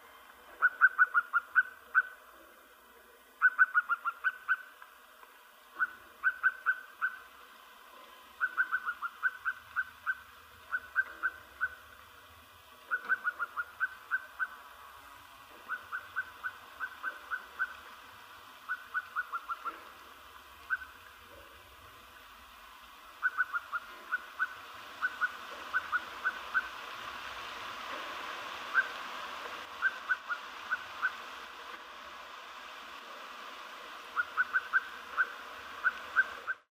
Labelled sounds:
Common Poorwill (Phalaenoptilus nuttallii)
- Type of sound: call